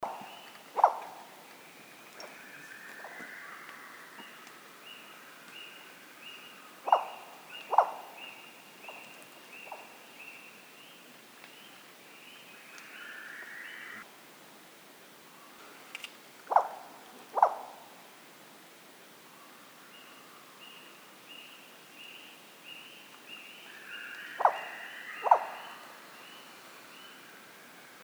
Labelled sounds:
Cinnabar Boobook (Ninox ios)
- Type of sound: song
- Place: Sulawesi, Lore Lindu, Danau Tambing, Indonesia
- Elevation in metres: 1700
- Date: 2014-09-30 04:54